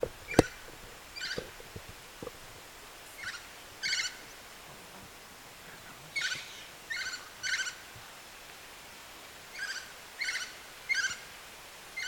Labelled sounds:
Great Slaty Woodpecker (Mulleripicus pulverulentus)
- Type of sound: call
- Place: Khun Ream (near Srê Noy), Varin, Siem Reap Province, Cambodia
- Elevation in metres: 80
- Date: 2023-08-06 08:00